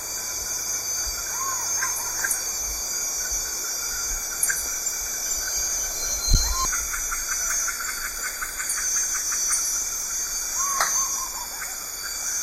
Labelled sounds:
Moluccan Owlet-nightjar (Aegotheles crinifrons)
- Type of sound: call, song
- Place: Buli Road, East Halmahera, North Maluku, Indonesia
- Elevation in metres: 550
- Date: 2014-09-19 20:00